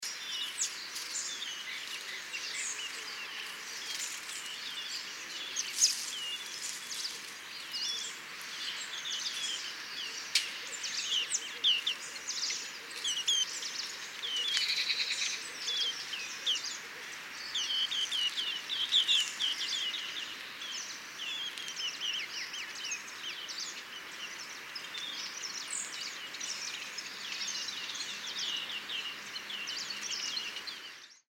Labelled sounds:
Heuglin's White-eye (Zosterops poliogastrus)
- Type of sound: call
- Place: Ghion park, Addis Ababa, Ethiopia
- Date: 2015-11-30 6:30